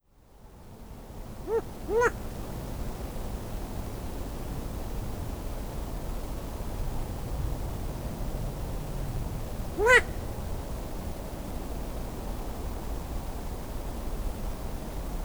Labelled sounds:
Long-eared Owl (Asio otus)
- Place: Cannock Chase, Staffordshire, England, United Kingdom
- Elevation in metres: 190
- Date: 2023-01-31 23:39